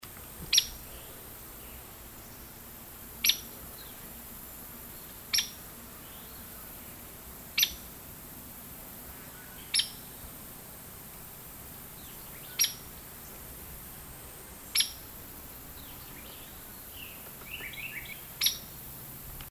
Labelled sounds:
Hairy Woodpecker (Leuconotopicus villosus)
- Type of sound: call
- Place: Rankin Bottoms, White Pine, Tennessee, United States
- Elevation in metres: 300
- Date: 2012-09-04 13:30
- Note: In willow woodland that had been previously flooded